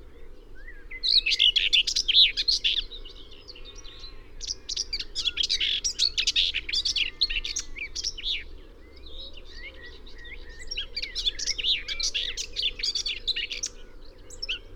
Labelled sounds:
Common Whitethroat (Curruca communis)